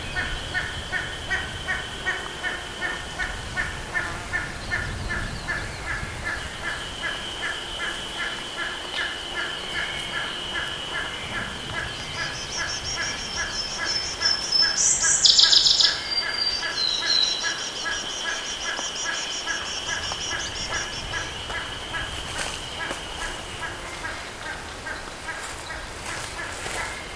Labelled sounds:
Temminck's Tragopan (Tragopan temminckii)
- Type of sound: call
- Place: Foping Nature Reserve, Qinling Mountains, Shaanxi, China
- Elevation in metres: 1600
- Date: 2015-05-27 08:30